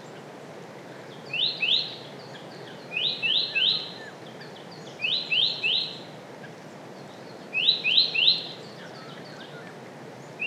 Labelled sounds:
Green Shrike-babbler (Pteruthius xanthochlorus)
- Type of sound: song